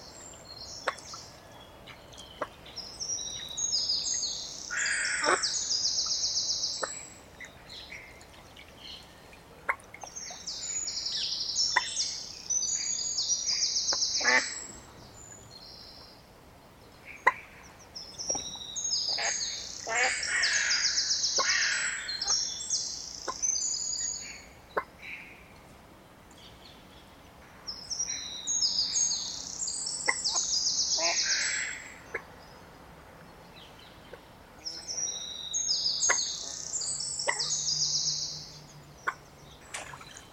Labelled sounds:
Common Moorhen (Gallinula chloropus)
- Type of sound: call